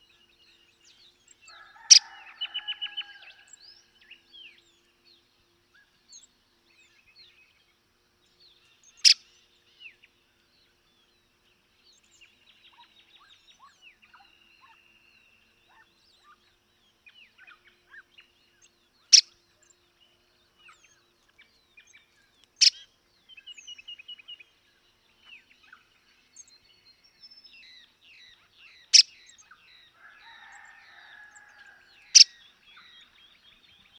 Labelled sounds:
New Caledonian Thicketbird (Cincloramphus mariae)
- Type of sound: call